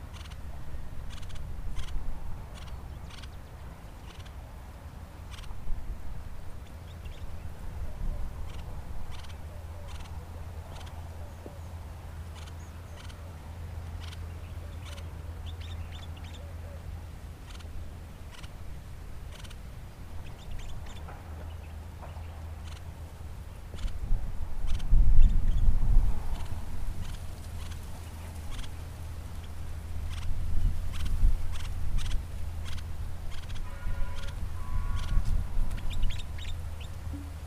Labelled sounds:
Common Bulbul (Pycnonotus barbatus)
- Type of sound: alarm call, call
- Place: Valley NE of Coyah, Guinea
- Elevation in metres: 110
- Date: 2022-01-23 08:30
- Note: calls near the nest